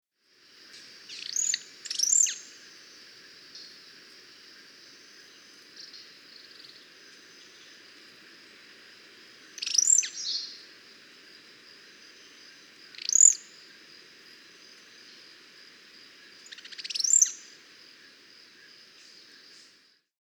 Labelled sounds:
White-ruffed Manakin (Corapipo altera)
- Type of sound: call, display call
- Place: Las Heliconias Lodge, Alajuela, Costa Rica
- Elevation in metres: 800
- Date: 2010-03-25 14:00